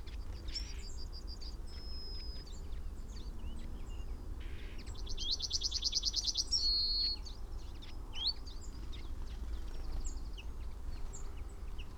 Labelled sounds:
Common Chiffchaff (Phylloscopus collybita)